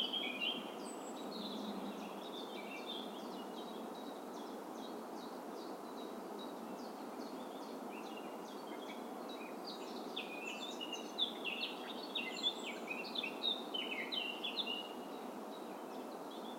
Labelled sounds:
Eurasian Blackcap (Sylvia atricapilla)
- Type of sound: song